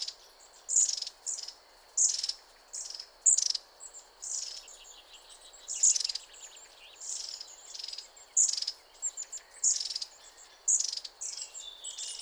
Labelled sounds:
Long-tailed Tit (Aegithalos caudatus)
- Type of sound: call